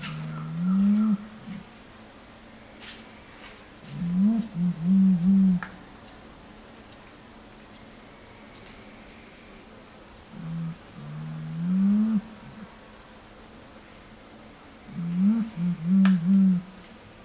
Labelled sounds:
Crestless Curassow (Mitu tomentosum)
- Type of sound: song